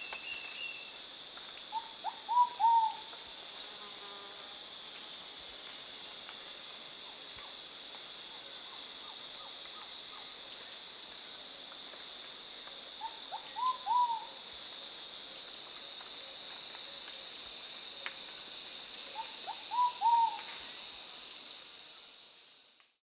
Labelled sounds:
Ruddy Pigeon (Patagioenas subvinacea)
- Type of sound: song